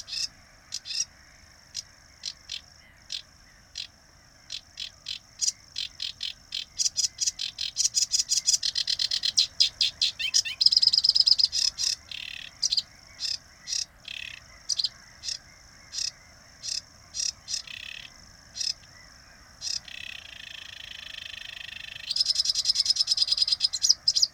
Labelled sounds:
Sedge Warbler (Acrocephalus schoenobaenus)
- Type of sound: song